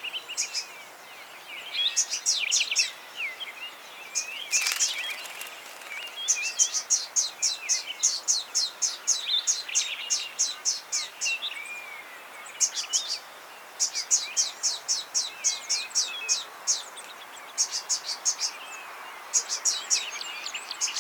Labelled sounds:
Southern Double-collared Sunbird (Cinnyris chalybeus)
- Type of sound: call